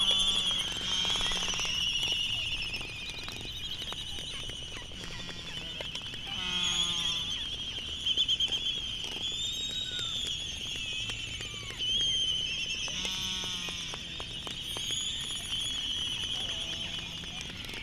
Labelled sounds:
Laysan Albatross (Phoebastria immutabilis)